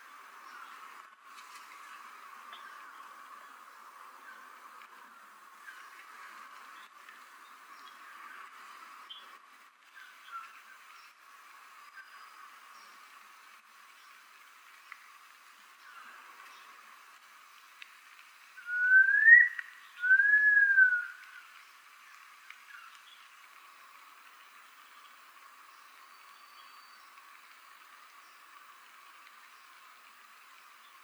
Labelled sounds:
Barred Puffbird (Nystalus radiatus)
- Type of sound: song